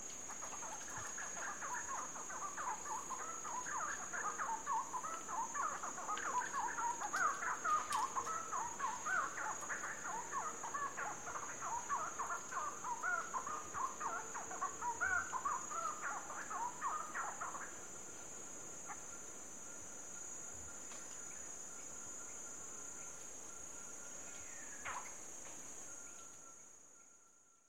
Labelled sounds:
Red-tailed Leaflove (Phyllastrephus scandens)
- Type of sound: song
- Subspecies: scandens
- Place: Forêt classée du Mont Tonkoui, Man, Montagnes District, Ivory Coast
- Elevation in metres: 1100
- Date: 2020-01-12 10:30
- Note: A family group foraging in the canopy. No water nearby